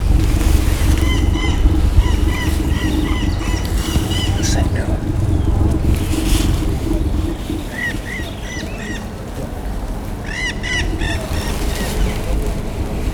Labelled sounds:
Austral Parakeet (Enicognathus ferrugineus)
- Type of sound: call
- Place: San Carlos de Bariloche, Bariloche Department, Río Negro Province, Argentina
- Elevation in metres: 950
- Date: 2023-12-05 09:36
- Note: coniferous forest